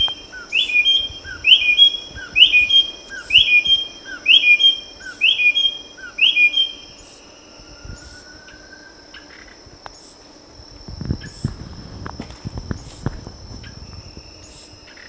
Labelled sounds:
Stripe-breasted Wren (Cantorchilus thoracicus)
- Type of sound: call